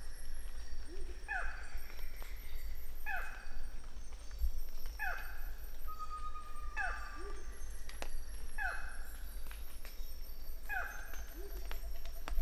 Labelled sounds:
Barred Forest Falcon (Micrastur ruficollis)
- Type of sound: song